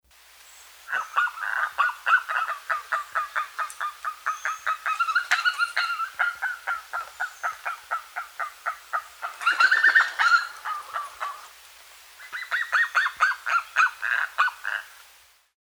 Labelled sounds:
Andean Guan (Penelope montagnii)
- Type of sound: call
- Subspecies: brooki
- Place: Napo: 'Cabañas San Isidro', 1-2 km SW Cosanga, Ecuador
- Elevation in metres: 2000